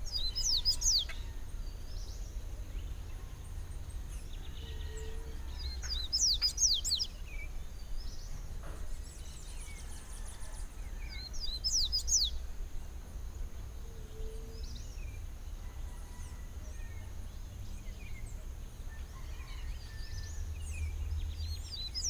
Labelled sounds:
Yellow-bellied Seedeater (Sporophila nigricollis)
- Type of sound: song